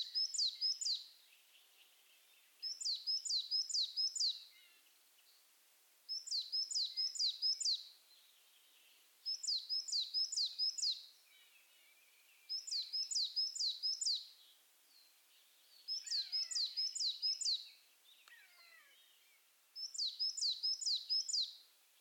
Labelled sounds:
Coal Tit (Periparus ater)
- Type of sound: song